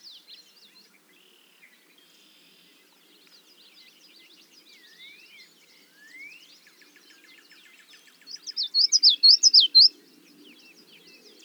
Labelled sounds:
Common Yellowthroat (Geothlypis trichas)
- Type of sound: song